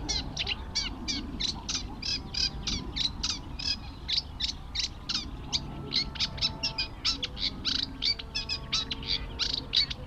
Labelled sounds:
Eurasian Reed Warbler (Acrocephalus scirpaceus)
- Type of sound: song